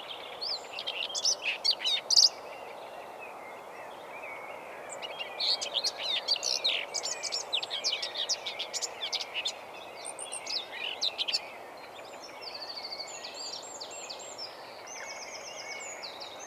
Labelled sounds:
Common Whitethroat (Curruca communis)